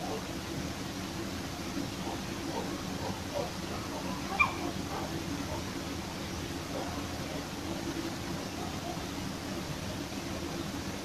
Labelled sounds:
Little Owl (Athene noctua)
- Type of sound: call